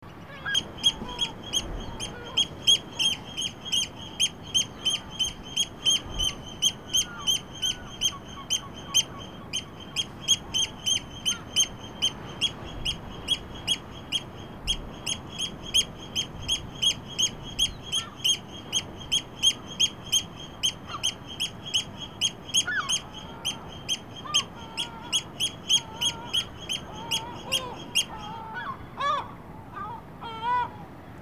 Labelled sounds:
Eurasian Oystercatcher (Haematopus ostralegus)
- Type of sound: alarm call
- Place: Streymoy, Denmark
- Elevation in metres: 550
- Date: 1996-06-05